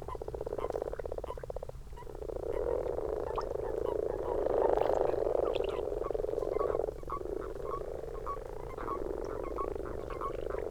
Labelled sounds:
Common Frog (Rana temporaria)
- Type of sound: advertisement call